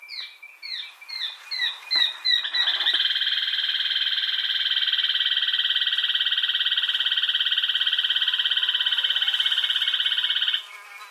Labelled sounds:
Brown-rumped Tapaculo (Scytalopus latebricola)
- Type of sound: song
- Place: Ciénaga, Magdalena, Colombia
- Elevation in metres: 2600
- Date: 2016-12-17 07:00